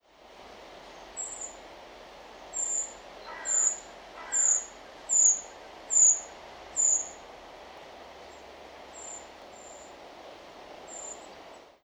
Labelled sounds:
Eurasian Treecreeper (Certhia familiaris)
- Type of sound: call
- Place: Sönnerstgrundet, Umeå, Västerbottens län, Sweden
- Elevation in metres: 0
- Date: 2019-09-23 07:00